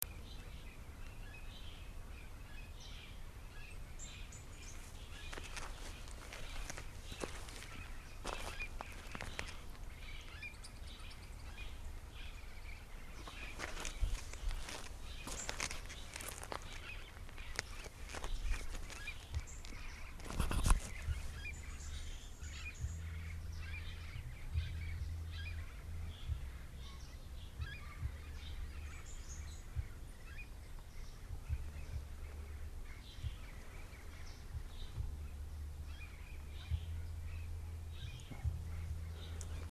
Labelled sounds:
Mitred Parakeet (Psittacara mitratus)
- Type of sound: flight call
- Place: Urubamba, Cuzco, Peru
- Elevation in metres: 2885